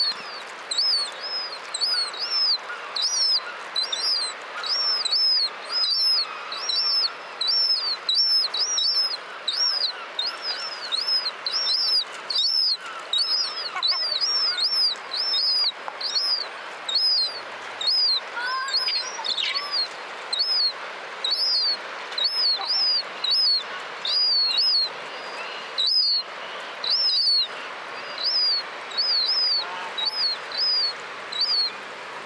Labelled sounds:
European Herring Gull (Larus argentatus)
- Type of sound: begging call
- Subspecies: argenteus
- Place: Whitehaven, Cumbria, England, United Kingdom
- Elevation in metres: 10
- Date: 2019-07-20 19:03